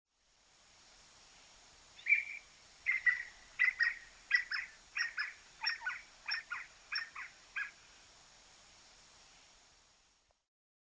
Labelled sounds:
Great Rufous Woodcreeper (Xiphocolaptes major)
- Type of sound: song
- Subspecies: major
- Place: Reserva El Bagual, Formosa, Argentina